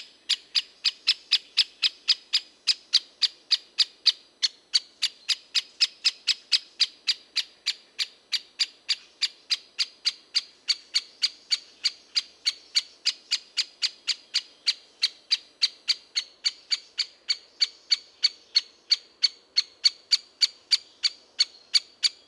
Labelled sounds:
Great Spotted Woodpecker (Dendrocopos major)
- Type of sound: alarm call